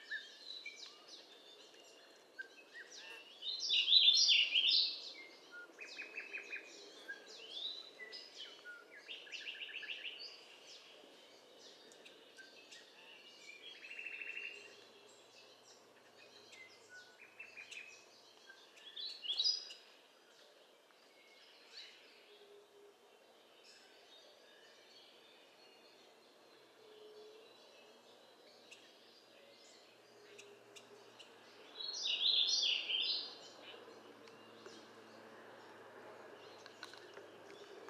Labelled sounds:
Warbling Vireo (Vireo gilvus)